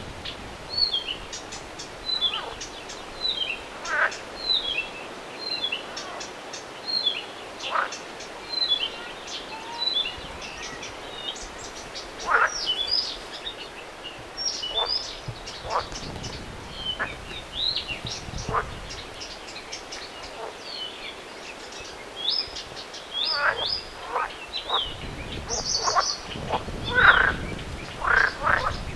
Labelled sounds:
Blyth's Reed Warbler (Acrocephalus dumetorum)
- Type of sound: song